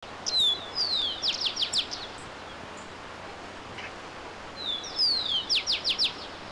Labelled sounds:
Rufous-collared Sparrow (Zonotrichia capensis)
- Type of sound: song
- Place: Willcarpay - near Cusco City, Peru
- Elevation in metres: 3380
- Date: 2008-03-07 11:00
- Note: thrill with 4 notes